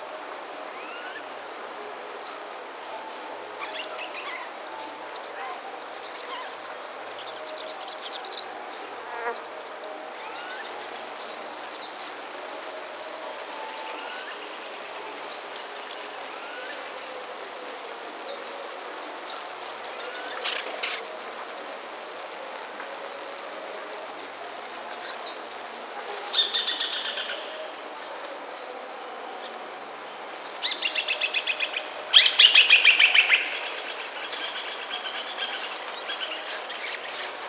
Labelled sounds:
Hispaniolan Woodpecker (Melanerpes striatus)
- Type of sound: call